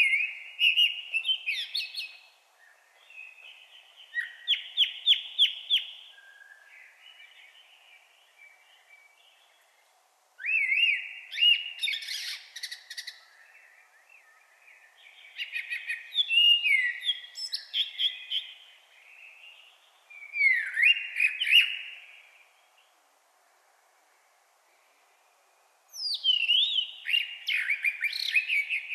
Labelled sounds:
Chinese Blackbird (Turdus mandarinus)